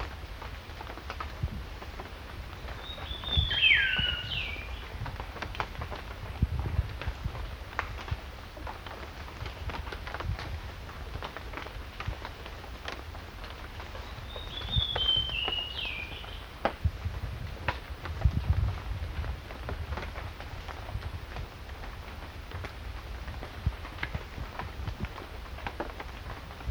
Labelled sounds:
Rufous Piha (Lipaugus unirufus)
- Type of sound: call